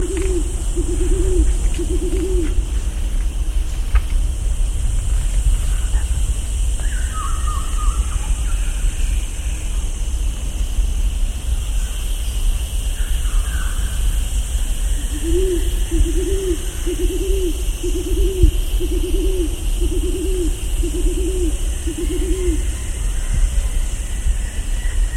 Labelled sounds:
Zoe's Imperial Pigeon (Ducula zoeae)
- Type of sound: song
- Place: Kuala Kencana, Freeport, Papua, Indonesia
- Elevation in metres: 170
- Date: 1997-01-27 10:25